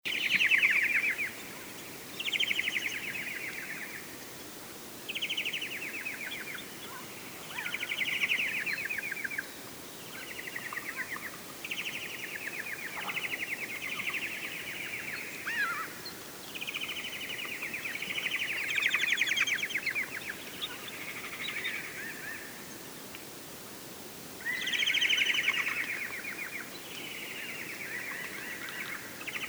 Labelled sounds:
Pinyon Jay (Gymnorhinus cyanocephalus)
- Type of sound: call
- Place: Mono Mills, Inyo National Forest, Mono County, California, United States
- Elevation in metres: 2300
- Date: 2015-01-29 14:00
- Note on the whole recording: Flock of about 300 foraging in Jeffery Pine forest. This recording includes 3 versions of the trill calls; the typical one, a "harsh" version around 0:21, and thin, high (quieter) trills at about 0:54-59